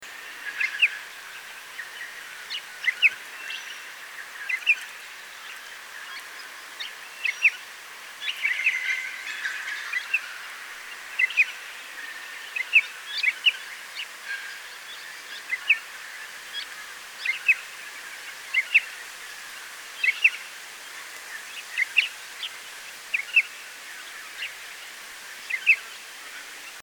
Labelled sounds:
Striated Pardalote (Pardalotus striatus)
- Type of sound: song
- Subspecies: ornatus
- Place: Clunes, Hepburn Shire, Victoria, Australia
- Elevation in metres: 340
- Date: 2015-10-16 12:43